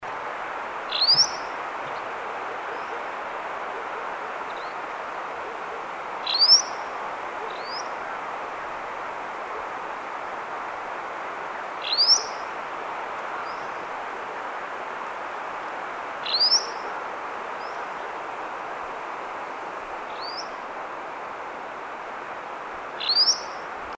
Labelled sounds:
White Wagtail (Motacilla alba)
- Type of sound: song
- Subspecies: alboides
- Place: Jakar, Bumthang, Bhutan
- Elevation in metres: 2600
- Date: 2012-11-15 07:30